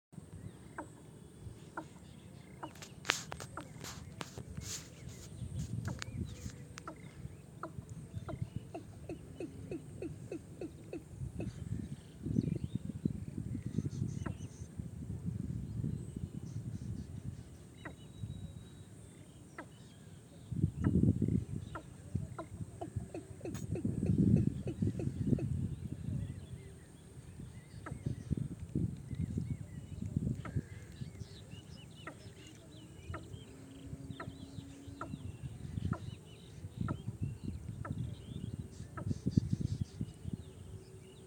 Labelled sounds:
Watercock (Gallicrex cinerea)
- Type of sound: song
- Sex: male
- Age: adult
- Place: Egra (near Rukminipur), Purba Medinipur, West Bengal, India
- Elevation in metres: 10
- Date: 2021-06-22 11:27